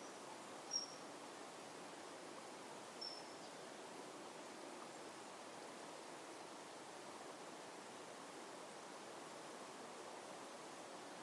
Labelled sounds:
Common Kingfisher (Alcedo atthis)
- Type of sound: flight call